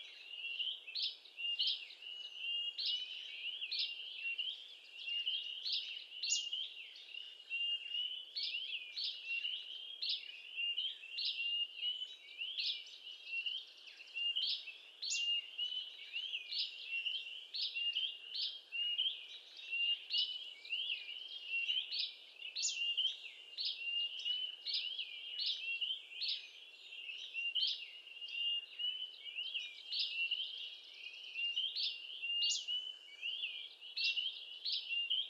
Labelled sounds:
Buff-breasted Flycatcher (Empidonax fulvifrons)
- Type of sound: dawn song